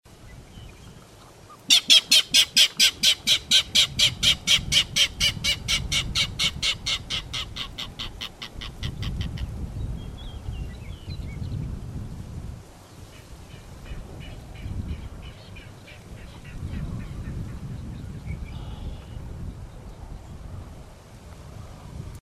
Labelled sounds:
King Rail (Rallus elegans)
- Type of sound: 'chuff' series
- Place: Pintail Loop, Cameron Prairie NWR, Cameron Parish, LA, United States
- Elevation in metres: 1
- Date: 2010-05-10 14:50
- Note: Response to playback from probable female in freshwater marsh